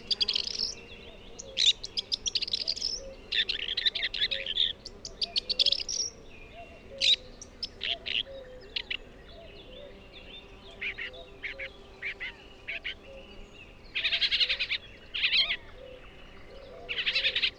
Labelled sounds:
Red-backed Shrike (Lanius collurio)
- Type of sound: song